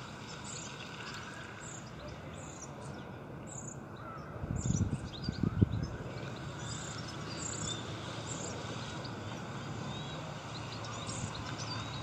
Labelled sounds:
European Goldfinch (Carduelis carduelis)
- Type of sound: song